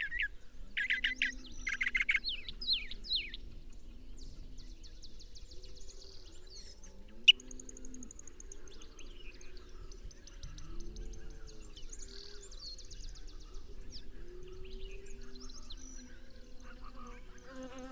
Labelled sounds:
Northern Mockingbird (Mimus polyglottos)
- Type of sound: song